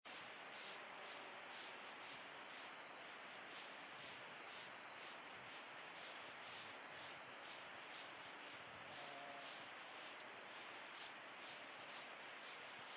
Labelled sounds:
Uniform Finch (Haplospiza unicolor)
- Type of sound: call, song
- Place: Serra da Bocaina, São José do Barreiro, São Paulo, Brazil
- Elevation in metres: 1400
- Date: 1998-01-23 7:50
- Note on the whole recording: DCB 213-14, natural and after play-back